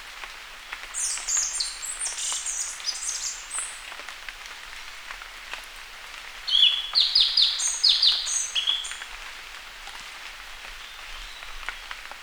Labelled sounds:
Pale-eyed Thrush (Turdus leucops)
- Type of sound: song